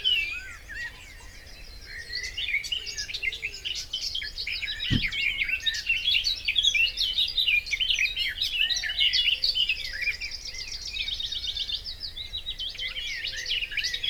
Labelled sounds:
Garden Warbler (Sylvia borin)
- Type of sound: song